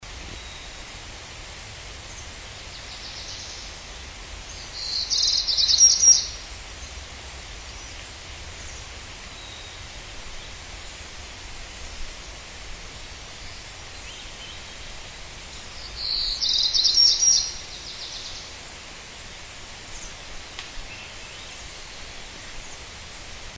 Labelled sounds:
Townsend's Warbler (Setophaga townsendi)
- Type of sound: song
- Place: Charters River, Sooke, Vancouver Island, British Columbia, Canada
- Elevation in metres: 130
- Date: 2011-06-23 08:30